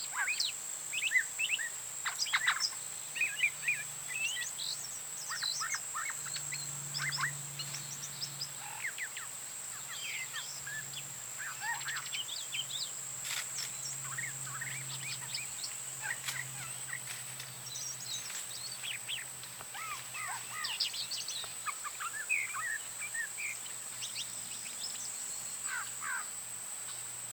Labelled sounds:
Brown Thrasher (Toxostoma rufum)
- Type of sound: song